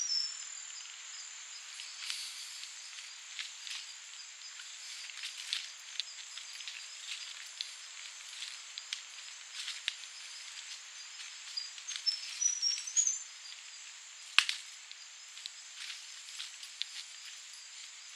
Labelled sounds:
Grey Fantail (Rhipidura albiscapa)
- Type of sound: song